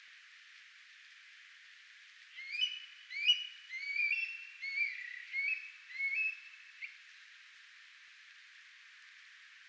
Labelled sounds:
Eurasian Stone-curlew (Burhinus oedicnemus)
- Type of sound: nocturnal flight call
- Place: Maresme (near El Masnou), Barcelona, Catalunya, Spain
- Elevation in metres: 40
- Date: 2021-10-10 00:18